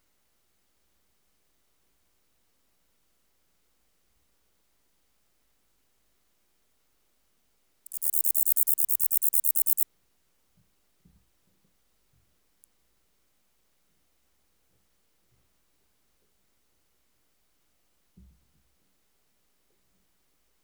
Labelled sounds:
Croatian Meadow Bush-cricket (Bicolorana kraussi)
- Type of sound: calling song